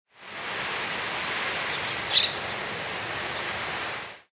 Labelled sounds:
White-winged Parakeet (Brotogeris versicolurus)
- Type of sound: flight call
- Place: Ocean Bank, Miami, Miami-Dade County, Florida, United States
- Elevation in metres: 0
- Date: 2016-04-23 14:35